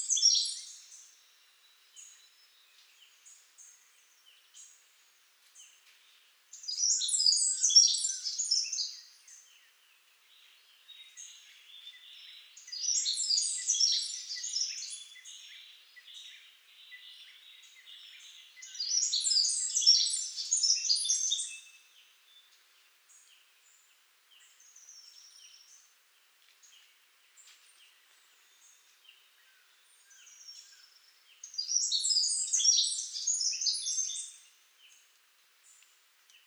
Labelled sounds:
Rufous-browed Wren (Troglodytes rufociliatus)
- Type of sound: song